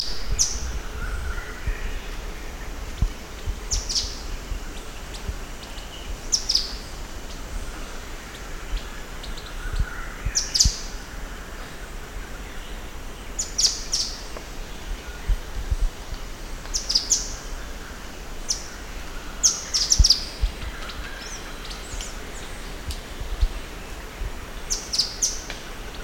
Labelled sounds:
Spotted Greenbul (Ixonotus guttatus)
- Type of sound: alarm call, call
- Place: Budongo forest, Royal Mile, Bujenje (near Masindi), Masindi, Western Region, Uganda
- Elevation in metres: 1100
- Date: 2014-11-26 08:30